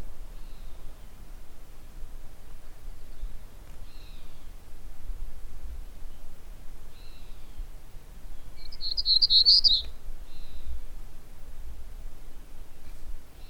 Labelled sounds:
Black-throated Grey Warbler (Setophaga nigrescens)
- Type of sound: song